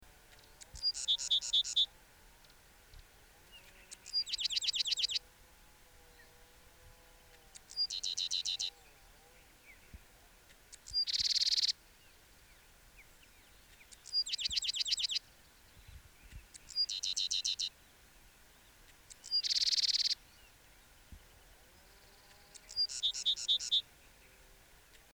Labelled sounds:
Grass Wren (Cistothorus platensis)
- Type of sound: song
- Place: Santana do Garambéu, Minas Gerais, Brazil
- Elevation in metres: 1050
- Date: 2013-09-03 06:54